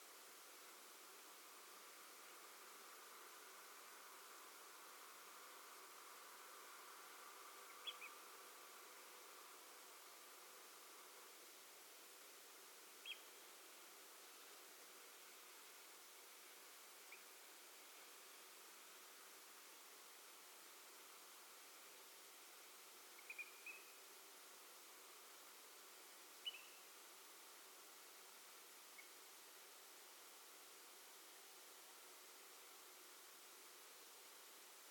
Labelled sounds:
Eurasian Oystercatcher (Haematopus ostralegus)
- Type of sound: nocturnal flight call
- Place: Coulaines, Sarthe, Pays de la Loire, France
- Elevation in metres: 50
- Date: 2021-04-07 03:00